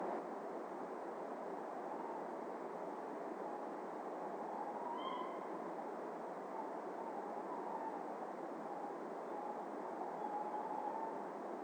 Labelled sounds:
Tawny Owl (Strix aluco)
- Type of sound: call
- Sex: female
- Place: Siebentischwald, Augsburg, Bavarian Swabia, Bavaria(katta 1), Germany
- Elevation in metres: 500
- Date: 2016-02-11 17:30